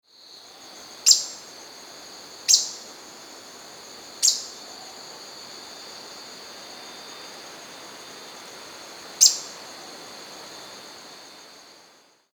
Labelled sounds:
Dusky Leaftosser (Sclerurus obscurior)
- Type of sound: call
- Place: Mont Itoupé, French Guiana
- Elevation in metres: 850
- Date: 2010-10-03